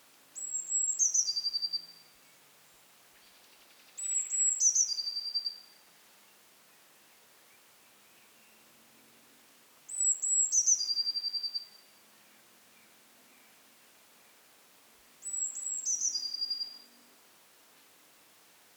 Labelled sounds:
Eurasian Blue Tit (Cyanistes caeruleus)
- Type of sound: song